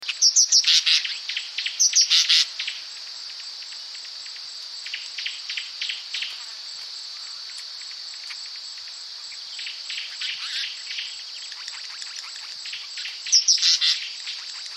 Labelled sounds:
Southern Black Tit (Melaniparus niger)
- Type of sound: Call
- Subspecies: xanthostomus
- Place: Shamvura Camp, Namibia
- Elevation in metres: 1000
- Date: 2009-11-22 11:08